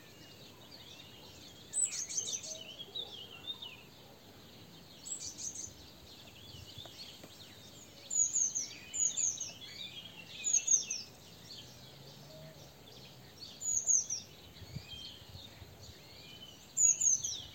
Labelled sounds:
Eurasian Blue Tit (Cyanistes caeruleus)
- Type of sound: call, song, subsong
- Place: Cuenca Alta del Manzanares (near Soto del Real), Madrid, Comunidad de Madrid, Spain
- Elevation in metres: 1100
- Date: 2020-05-24 10:11
- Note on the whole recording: Grabado en urbanización. Grabación amplificada